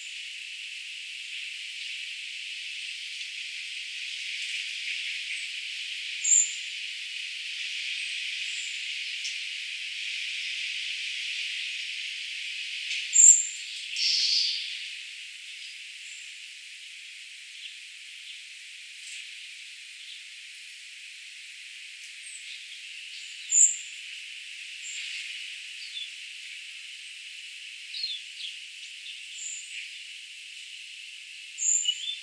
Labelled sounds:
Common Blackbird (Turdus merula)
- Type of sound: call